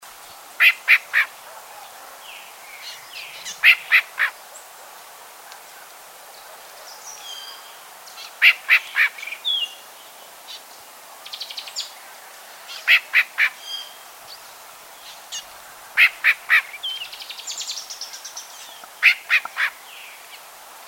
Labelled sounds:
Maranon Crescentchest (Melanopareia maranonica)
- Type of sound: call
- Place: 5km north of Jaén, Cajamarca, Peru
- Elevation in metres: 500
- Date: 2002-10-12 16:31